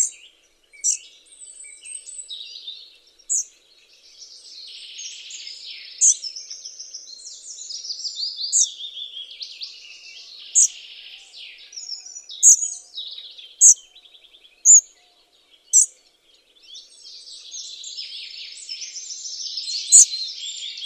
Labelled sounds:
Spotted Flycatcher (Muscicapa striata)
- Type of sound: call